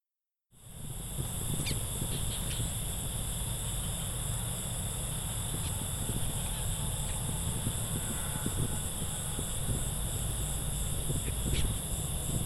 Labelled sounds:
Pin-tailed Snipe (Gallinago stenura)
- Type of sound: flight call
- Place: Sumatra, Kabupaten Pelalawan, Riau, Indonesia
- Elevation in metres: 10
- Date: 2019-01-27 19:30
- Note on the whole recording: Make this call when they fly off